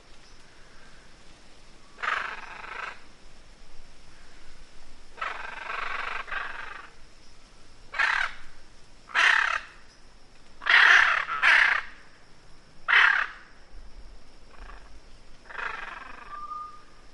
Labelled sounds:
Hyacinth Macaw (Anodorhynchus hyacinthinus)
- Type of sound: call